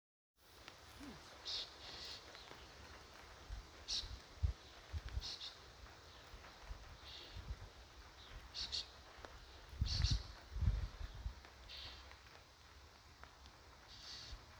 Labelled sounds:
Common Starling (Sturnus vulgaris)
- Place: Village, Poland
- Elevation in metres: 143
- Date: 2022-05-28 10:00
- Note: Bird was on the top of the tree but I didn't see color or anything else. There were bushes and garden under the bird